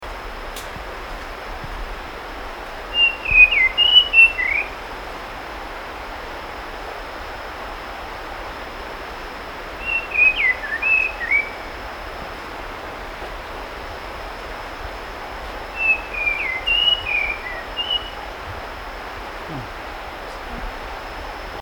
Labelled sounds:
Abyssinian Ground Thrush (Geokichla piaggiae)
- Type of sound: song
- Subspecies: tanganjicae
- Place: Bwindi NP, Uganda
- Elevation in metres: 1800
- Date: 2009-08-08 11:00